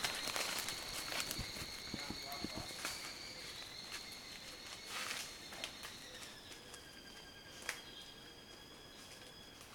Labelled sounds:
Pied Goshawk (Accipiter albogularis)
- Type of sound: call
- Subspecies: sharpei
- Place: Oeili, Vanikoro, Santa Cruz Islands, Temotu Province, Solomon Islands
- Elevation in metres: 30
- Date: 2015-10-30 11:00
- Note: Flew over village several times. Called inside tall forest